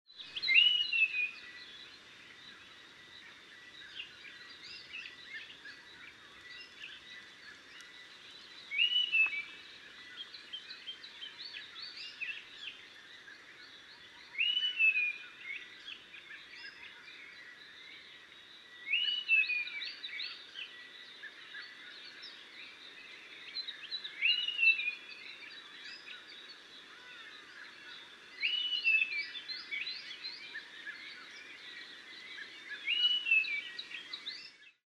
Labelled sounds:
Spotted Ground Thrush (Geokichla guttata)
- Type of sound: song
- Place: Oribi gorge, Kwazulu-Natal, South Africa
- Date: 2014-10-30 16:00